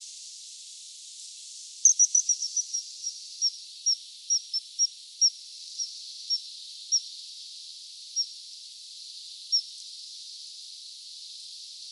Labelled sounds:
Common Kingfisher (Alcedo atthis)
- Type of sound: call, in flight
- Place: Augsburg, Lech km 47, 0--km 50, 4, Germany
- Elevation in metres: 500
- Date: 2013-11-21 09:30
- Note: these Alcedo atthis live there at the river Lech with near backwater